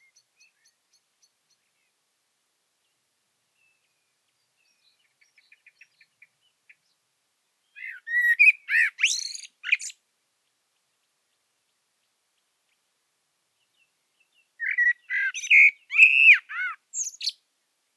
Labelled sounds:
Common Blackbird (Turdus merula)
- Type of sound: song